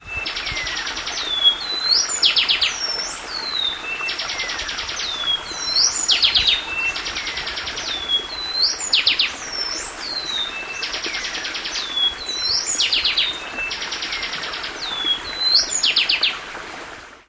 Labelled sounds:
Coraya Wren (Pheugopedius coraya)
- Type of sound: song
- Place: La Escalera, Bolívar, Venezuela
- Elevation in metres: 1400
- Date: 2015-08-12 08:30